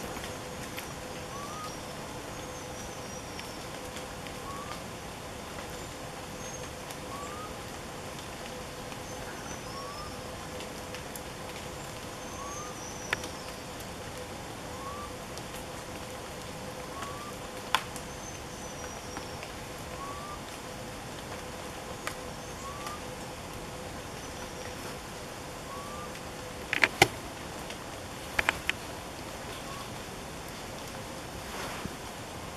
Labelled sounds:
White-faced Nunbird (Hapaloptila castanea)
- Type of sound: song
- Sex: male
- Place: DMI Arrayanal (Sector la Linda) Mistrato, Risaralda, Colombia
- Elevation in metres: 2300
- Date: 2013-08-18 08:00
- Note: individuo posada aproximadamente a 3 metros del suelo, paso 10 minutos expuesto en una rama donde primero hizo unas vocalizaciones cortas y al final hizo la aqui presente. la especie ha sido observada varias veces en el sector